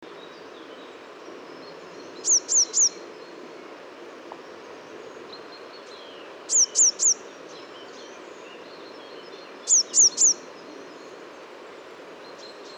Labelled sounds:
Great Tit (Parus major)
- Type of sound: alarm call
- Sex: male
- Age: adult
- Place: Opoul-Périllos, Pyrénées-Orientales, Languedoc-Roussillon, France
- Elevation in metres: 300
- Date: 2020-03-05 08:30